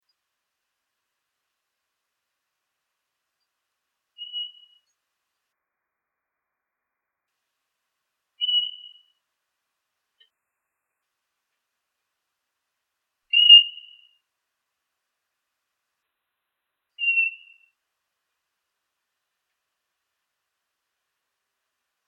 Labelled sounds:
European Golden Plover (Pluvialis apricaria)
- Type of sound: flight call
- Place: Solberga, Sweden
- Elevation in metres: 40
- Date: 2020-08-31 07:00
- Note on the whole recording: Migrating bird over suburbian area